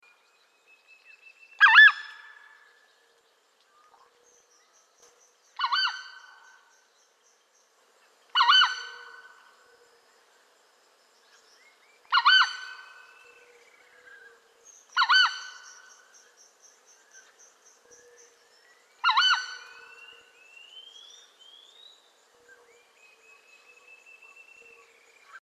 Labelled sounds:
Southern Screamer (Chauna torquata)
- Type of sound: call
- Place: RN Chuchini, Beni Department, Bolivia
- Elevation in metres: 150
- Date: 2021-11-08 08:58